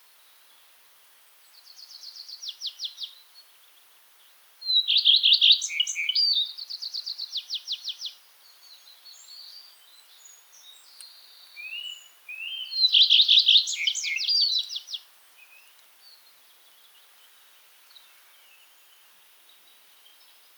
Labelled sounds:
Common Redstart (Phoenicurus phoenicurus)
- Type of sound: song